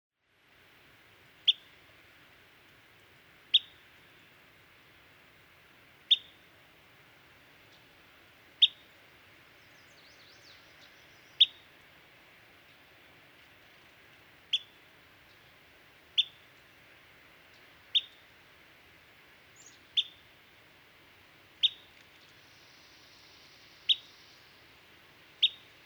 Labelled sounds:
Alder Flycatcher (Empidonax alnorum)
- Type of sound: call
- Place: Hedbom Logging Rd (near Floodwood), Aitkin County, Minnesota, United States
- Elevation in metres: 380
- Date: 2011-05-27 13:00